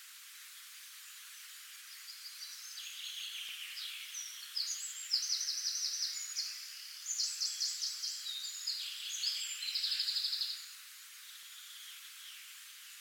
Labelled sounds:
Eurasian Wren (Troglodytes troglodytes)
- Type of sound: song